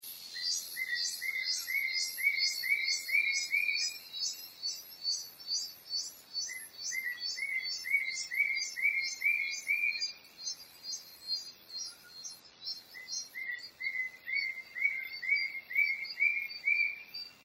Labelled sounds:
Bright-rumped Attila (Attila spadiceus)
- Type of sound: song
- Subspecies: uropygiatus
- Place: Estação Ecológica de Murici, Alagoas, Brazil
- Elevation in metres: 110
- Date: 2015-11-26 09:30